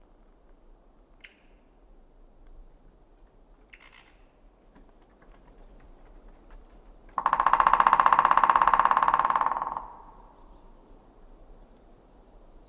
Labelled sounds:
Black-backed Woodpecker (Picoides arcticus)
- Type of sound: Drumming and quiet calls
- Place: May Lake, Yosemite NP, California, United States
- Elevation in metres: 2700
- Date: 2007-06-30 06:23